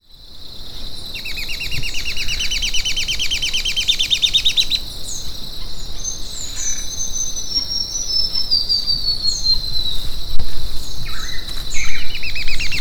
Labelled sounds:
Rufous Gnateater (Conopophaga lineata)
- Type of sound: song
- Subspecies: vulgaris
- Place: Cerro Cora, Candelaria, Misiónes, Argentina
- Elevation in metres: 160
- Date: 2016-05-02 14:00
- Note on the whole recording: En estrato bajo, cerca del suelo, voz habitual